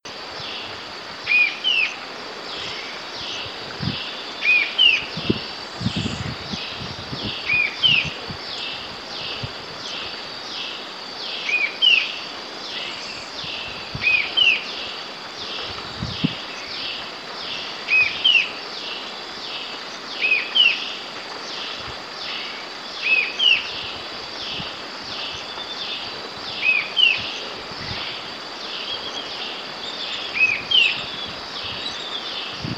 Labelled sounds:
Peruvian Warbling Antbird (Hypocnemis peruviana)
- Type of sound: call
- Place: Ecuador Miazi, Zamora-Chinchipe, Ecuador
- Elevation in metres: 960
- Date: 2011-08-15 6:30